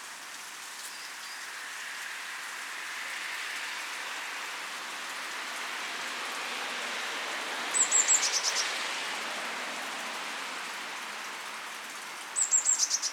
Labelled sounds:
Eurasian Blue Tit (Cyanistes caeruleus)
- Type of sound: call